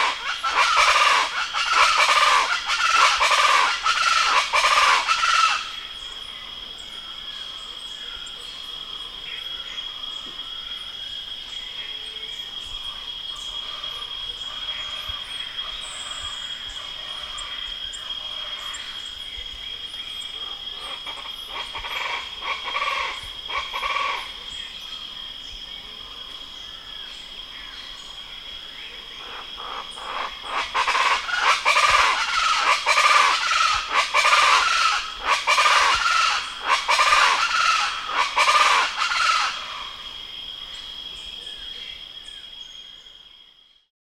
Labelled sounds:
White-bellied Chachalaca (Ortalis leucogastra)
- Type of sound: song